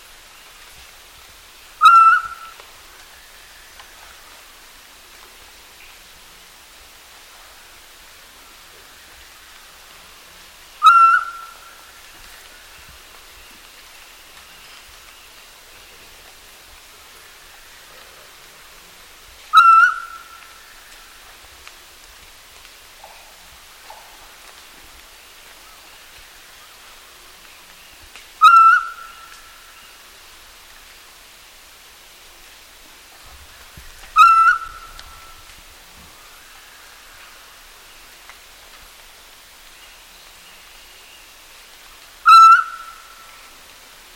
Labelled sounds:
Sulawesi Scops Owl (Otus manadensis)
- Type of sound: call
- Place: Lore Lindu National Park, Sulawesi, Indonesia
- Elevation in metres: 1900
- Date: 2014-09-09 05:00